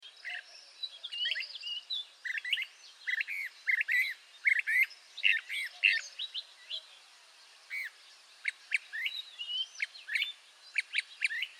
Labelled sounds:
Brown-crested Flycatcher (Myiarchus tyrannulus)
- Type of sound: call, duet
- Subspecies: magister
- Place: Tesia, Rio Mayo, Sonora, Mexico
- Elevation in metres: 50
- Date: 2019-07-20 05:29